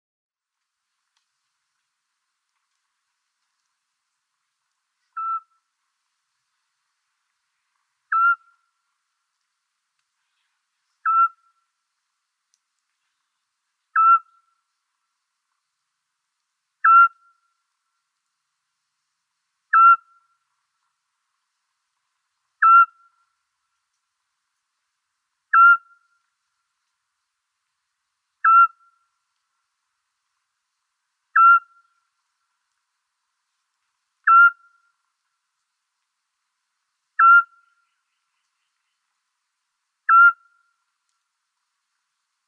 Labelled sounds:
Eurasian Scops Owl (Otus scops)
- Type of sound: song
- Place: Route de Lessive (near Rochefort), Namur, Wallonie, Belgium
- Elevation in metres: 150
- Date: 2021-06-01 23:30